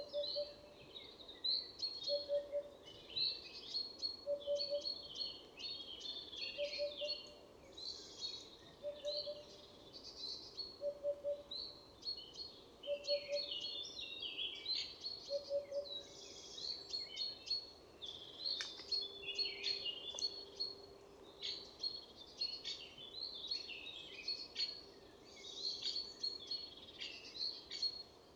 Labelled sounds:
Eurasian Hoopoe (Upupa epops)